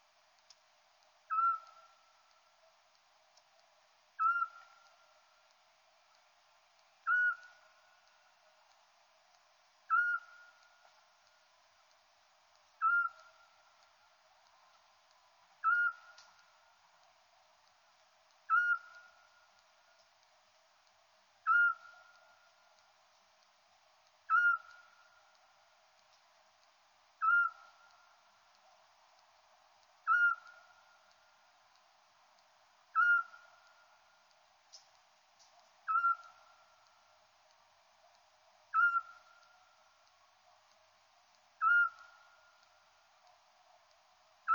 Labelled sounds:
Eurasian Scops Owl (Otus scops)
- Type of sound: song
- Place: La Puebla del Río, Sevilla, Andalucía, Spain
- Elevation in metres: 10
- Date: 2015-07-22 01:00
- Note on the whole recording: An adult European Scops Owl singing from the canopy. It is a park with many trees and some palms in a small and rural village